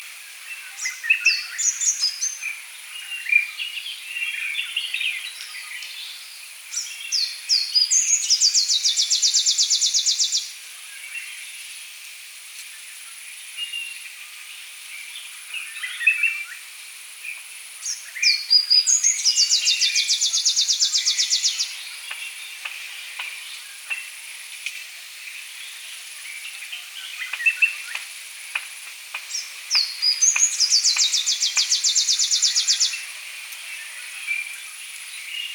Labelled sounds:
Olive-bellied Sunbird (Cinnyris chloropygius)
- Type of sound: song
- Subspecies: kempi
- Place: Lekki, Lagos, Nigeria
- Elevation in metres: 10
- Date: 2018-02-03 12:00
- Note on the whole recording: song recorded within a swampy protected remnant of primary forest (Lagos Conservation Centre), sounded to me like a sunbird song, but none of the songs of the six sunbird species I saw that day matches. Any ideas? Concluded to be most probably this species